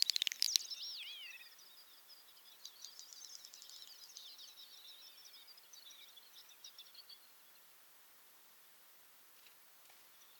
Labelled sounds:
Great Snipe (Gallinago media)
- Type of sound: song